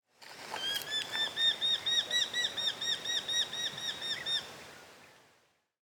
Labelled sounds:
Eurasian Hobby (Falco subbuteo)
- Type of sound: alarm call
- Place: Miankaleh Peninsula, Amir Abad, Mazandaran Province, Iran
- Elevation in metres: -20
- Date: 2022-04-24 12:00
- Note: With Fereydoon Gharaei. High-pass filtered. sd702 + me 66